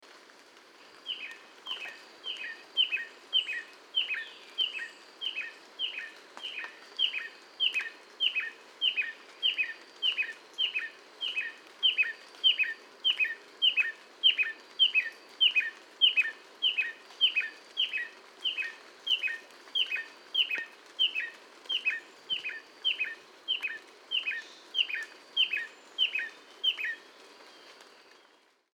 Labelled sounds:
Marbled Honeyeater (Pycnopygius cinereus)
- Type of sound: song
- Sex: male
- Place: Arfak Mountains, Vogelkop, Papua, Indonesia
- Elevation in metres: 1400
- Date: 2014-12-23 07:36